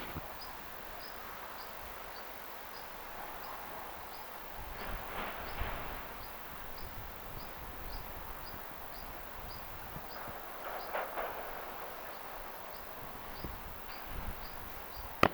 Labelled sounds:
European Pied Flycatcher (Ficedula hypoleuca)
- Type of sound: call
- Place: Gmina Mirsk (near Mirsk), lwówecki, Dolnośląskie, Poland
- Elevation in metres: 340
- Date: 2021-09-01 09:30
- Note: Habitat: trees over a small pond. Ficedula hypoleuca?